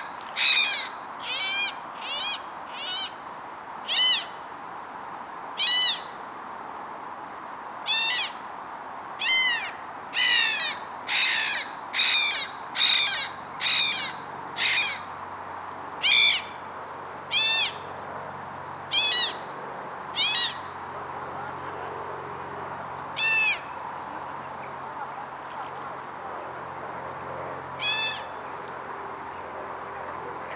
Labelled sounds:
Black-headed Gull (Chroicocephalus ridibundus)